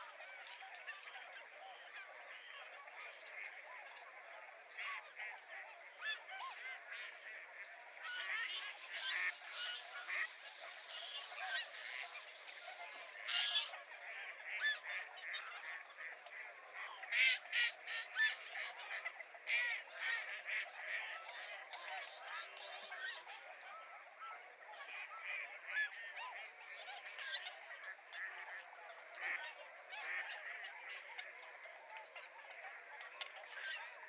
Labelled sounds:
Tundra Swan (Cygnus columbianus)
- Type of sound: call